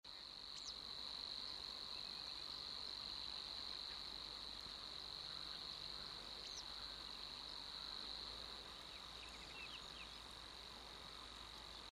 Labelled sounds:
Savi's Warbler (Locustella luscinioides)
- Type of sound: song
- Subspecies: luscinioides
- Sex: male
- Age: adult
- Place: Toky, Pidvolochys'kyi district, Ternopil's'ka oblast, Ukraine
- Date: 2021-05-09 19:39